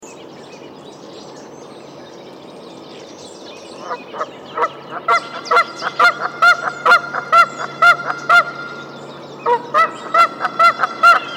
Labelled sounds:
Canada Goose (Branta canadensis)
- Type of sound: call
- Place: Bobelaine Preserve, Sutter County, California, United States
- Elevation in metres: 10
- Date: 2017-03-03 07:31